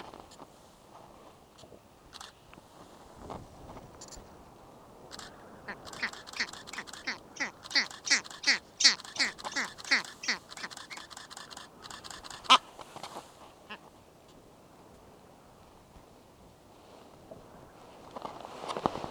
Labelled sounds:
Great Skua (Stercorarius skua)